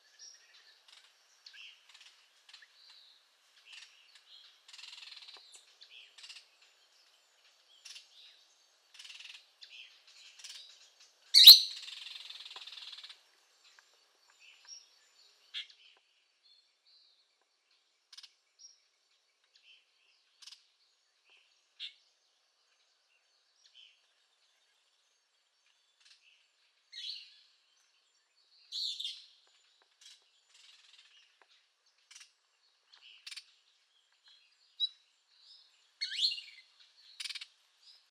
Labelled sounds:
Thick-billed Kingbird (Tyrannus crassirostris)
- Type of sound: call